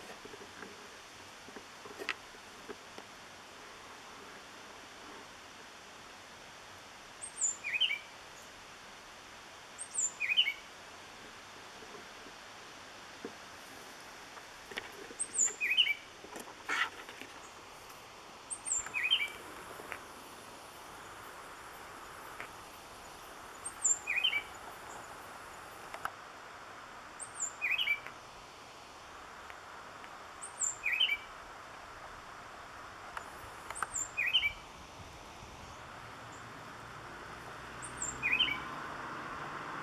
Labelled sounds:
Grey-breasted Wood Wren (Henicorhina leucophrys)
- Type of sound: call